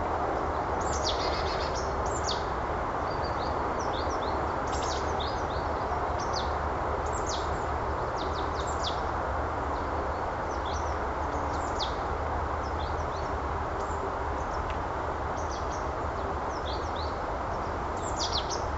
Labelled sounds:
Marsh Tit (Poecile palustris)
- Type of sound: call